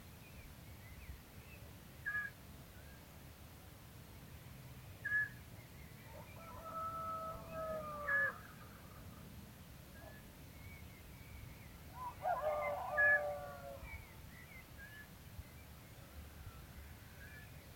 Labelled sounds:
Eurasian Scops Owl (Otus scops)
- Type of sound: song
- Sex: male
- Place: São Brás de Alportel (near Moncarapacho), São Brás de Alportel, Faro, Portugal
- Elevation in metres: 160
- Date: 2021-03-30 07:00